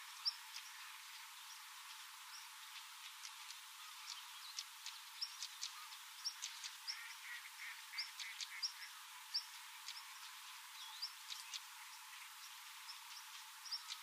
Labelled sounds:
European Stonechat (Saxicola rubicola)